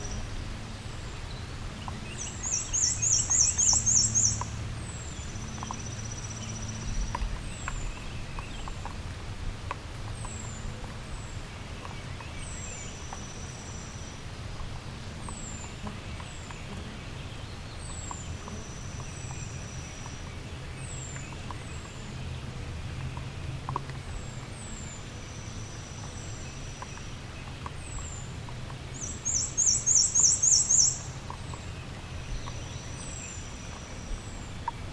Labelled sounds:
Black-and-white Warbler (Mniotilta varia)
- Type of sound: song
- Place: Nada Tunnel, Red River Gorge, Kentucky, United States
- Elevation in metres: 380
- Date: 2018-05-04 8:30